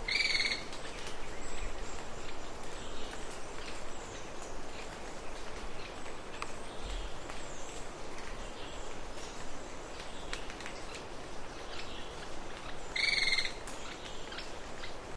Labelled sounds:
Eye-ringed Tody-Tyrant (Hemitriccus orbitatus)
- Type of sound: song